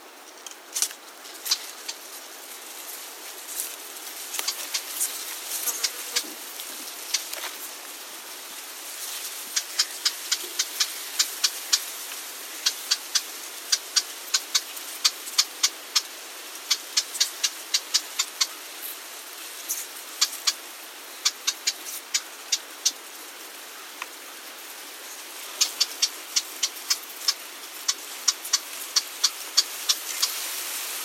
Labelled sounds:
Marsh Wren (Cistothorus palustris)
- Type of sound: call